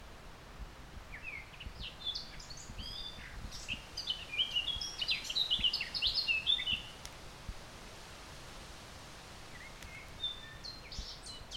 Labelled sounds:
Eurasian Blackcap (Sylvia atricapilla)
- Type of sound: song
- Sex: male
- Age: adult
- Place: Rùm, Highland Council, Scotland, United Kingdom
- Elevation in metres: 10
- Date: 2021-07-06 15:34